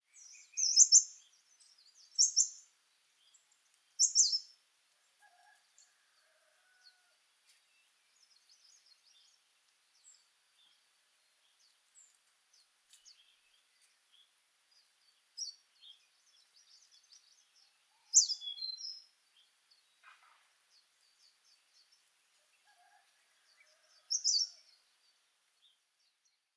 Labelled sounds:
Hume's Leaf Warbler (Phylloscopus humei)
- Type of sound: call
- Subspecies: mandellii
- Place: Phou Fa, Phôngsali, Phongsali, Laos
- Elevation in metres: 1600
- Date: 2023-11-26 07:30